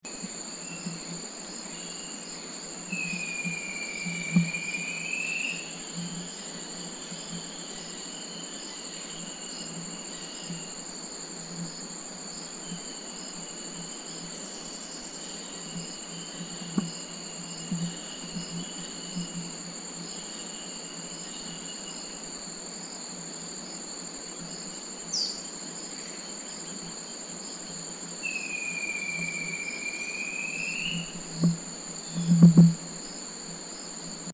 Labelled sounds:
Rufous-capped Antthrush (Formicarius colma)
- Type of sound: song
- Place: Estação Veracruz, Porto Seguro, BA, Brazil
- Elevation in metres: 70
- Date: 2011-11-02 06:30